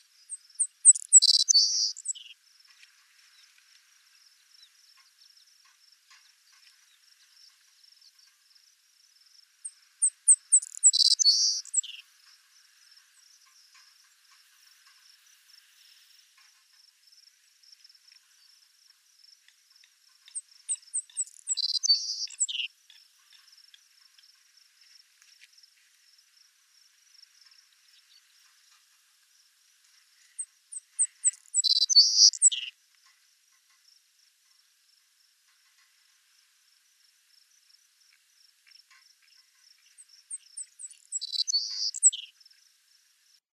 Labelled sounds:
Savannah Sparrow (Passerculus sandwichensis)
- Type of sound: song